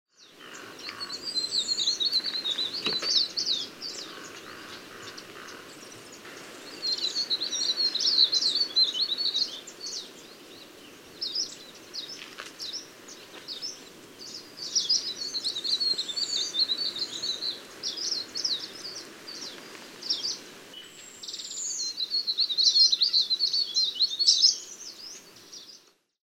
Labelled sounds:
Verditer Flycatcher (Eumyias thalassinus)